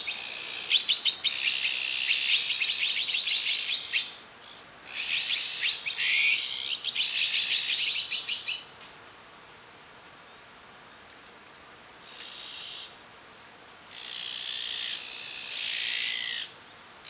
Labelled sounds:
Iberian Magpie (Cyanopica cooki)